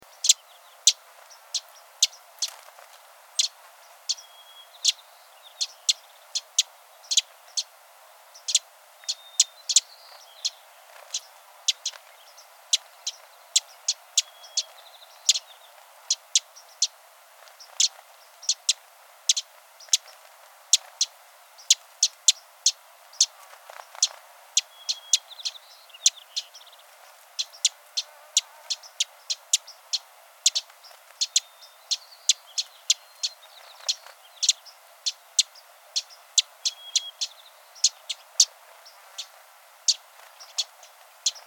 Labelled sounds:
Wilson's Warbler (Cardellina pusilla)
- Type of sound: call
- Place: Hinsdale County, Colorado, United States
- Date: 2007-07-04 09:20